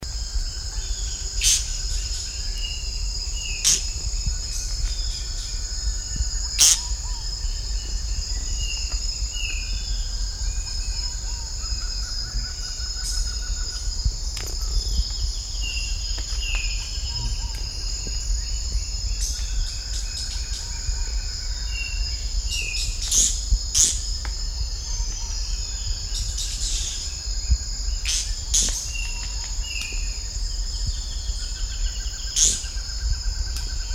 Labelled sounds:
Red-capped Manakin (Ceratopipra mentalis)
- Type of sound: leksounds
- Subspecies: minor
- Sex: male
- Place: Esmeraldas: Tesoro Escondido 270 m, Ecuador
- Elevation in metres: 270
- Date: 2023-03-10 07:19